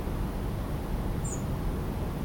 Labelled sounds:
European Robin (Erithacus rubecula)
- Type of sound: Nocturnal flight call, flight call
- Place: Châlons-en-Champagne, Marne, Grand Est, France
- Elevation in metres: 90
- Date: 2018-09-28 02:30